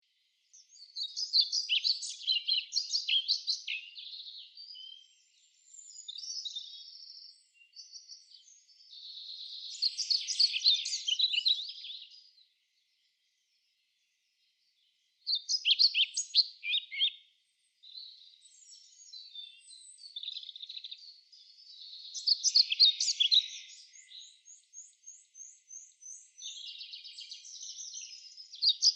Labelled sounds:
European Pied Flycatcher (Ficedula hypoleuca)
- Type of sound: song
- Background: Vink)
- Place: Groot Schietveld, Brecht, Antwerpen, Belgium
- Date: 2008-05-03 11:30